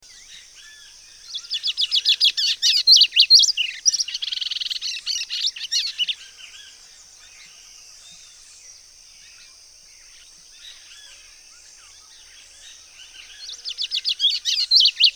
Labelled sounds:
Variable Seedeater (Sporophila corvina)
- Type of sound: song
- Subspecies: hoffmanni
- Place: Las Esquinas Rainforest Lodge, Puntarenas, Costa Rica
- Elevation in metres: 50
- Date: 2011-02-07 06:00